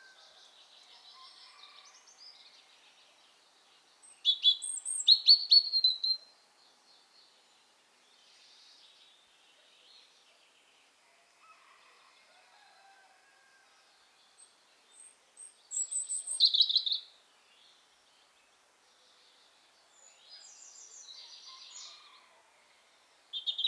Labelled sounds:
European Robin (Erithacus rubecula)
- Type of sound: song